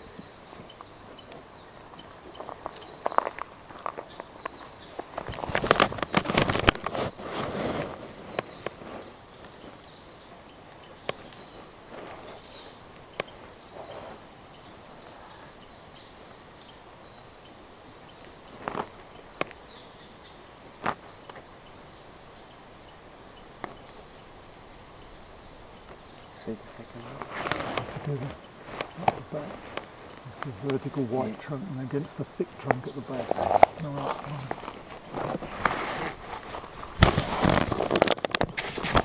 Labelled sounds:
Pacific Robin (Petroica pusilla)
- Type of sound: call